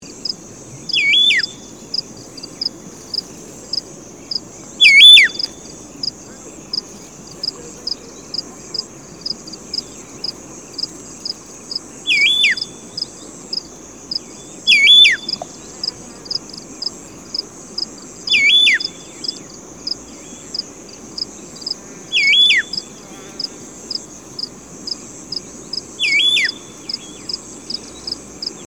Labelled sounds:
Tristram's Starling (Onychognathus tristramii)
- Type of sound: call
- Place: Dhofar Governorate, Oman
- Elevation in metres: 200
- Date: 2018-11-17 18:15